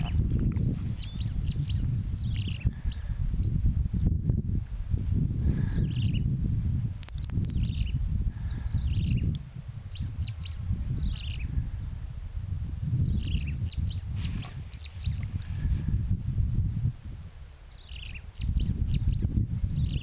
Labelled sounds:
Levaillant's Cisticola (Cisticola tinniens)
- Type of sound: call